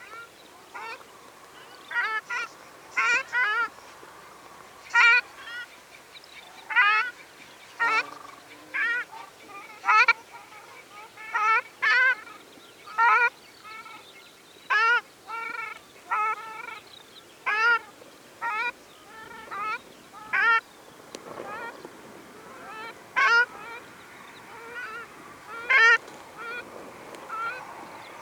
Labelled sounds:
Ruddy Shelduck (Tadorna ferruginea)
- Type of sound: flight call
- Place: Torma Lake, Buryatia, Russian Federation
- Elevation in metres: 550
- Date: 2019-06-24 10:30